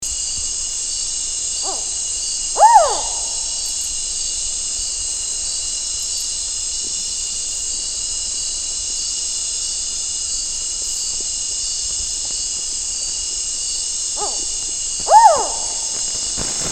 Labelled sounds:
Black-banded Owl (Strix huhula)
- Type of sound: song
- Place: Canaã dos Carajás, Canaã dos Carajás, Pará, Brazil
- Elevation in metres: 240
- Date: 2015-02-03 19:00